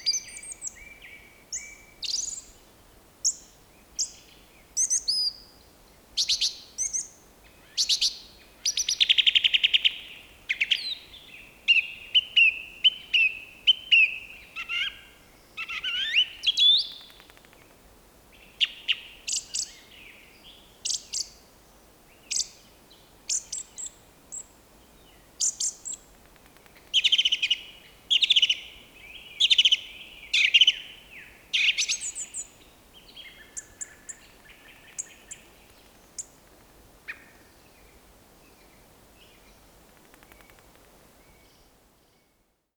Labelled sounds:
Song Thrush (Turdus philomelos)
- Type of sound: song